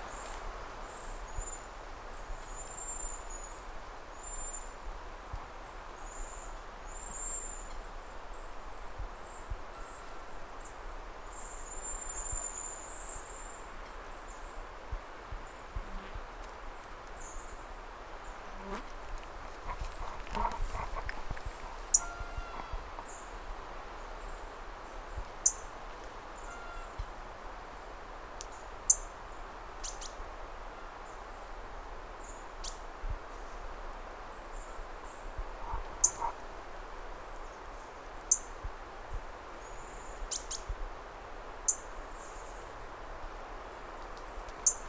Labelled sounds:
Orange-crowned Warbler (Leiothlypis celata)
- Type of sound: call